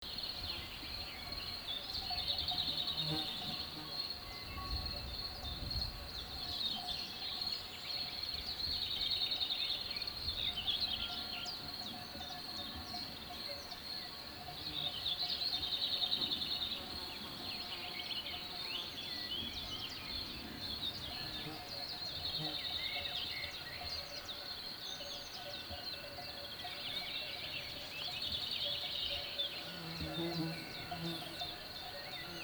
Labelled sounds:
Lesser Whitethroat (Curruca curruca)
- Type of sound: song
- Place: Val-Maravel, Drome, Rhone-Alpes, France
- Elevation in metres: 1400
- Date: 2013-07-09 09:30